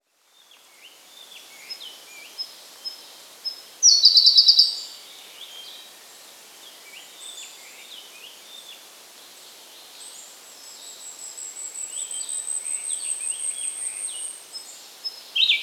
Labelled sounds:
Siberian Blue Robin (Larvivora cyane)
- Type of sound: song
- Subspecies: cyane
- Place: 小龙门国家森林公园, Beijing, China
- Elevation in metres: 1200
- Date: 2023-05-27 18:27
- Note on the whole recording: male singing in shrubbs, probably a breeding individual